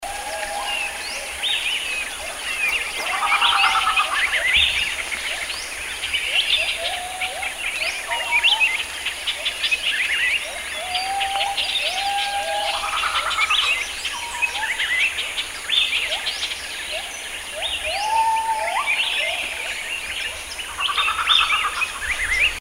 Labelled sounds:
Grey Peacock-Pheasant (Polyplectron bicalcaratum)
- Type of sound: Call
- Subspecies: bicalcaratum
- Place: Kaeng Krachan National Park, KM 26-29, Phetchaburi, Thailand
- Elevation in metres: 700
- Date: 2012-01-25
- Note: White-handed Gibbons singing too